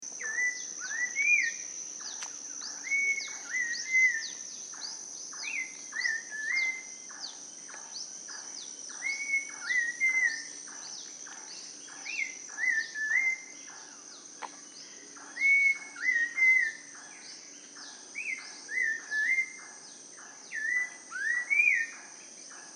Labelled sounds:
Abbott's Babbler (Malacocincla abbotti)
- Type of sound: song
- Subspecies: olivacea
- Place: Pulau Ubin Community Centre, Singapore
- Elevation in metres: 3
- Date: 2017-01-17 06:59
- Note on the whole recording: about 5 feet up, deep in secondary growth by road